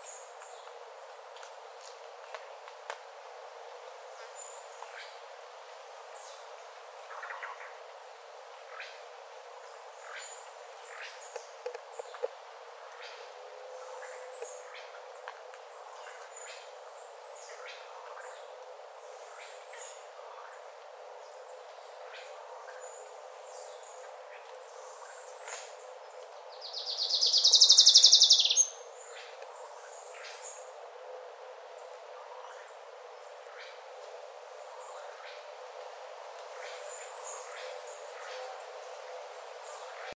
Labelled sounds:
Adelaide's Warbler (Setophaga adelaidae)
- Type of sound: song